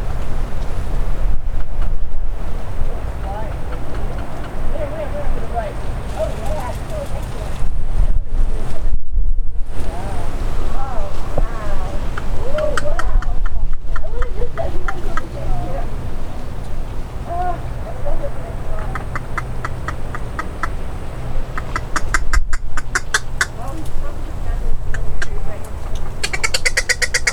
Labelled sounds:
Green Heron (Butorides virescens)
- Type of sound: call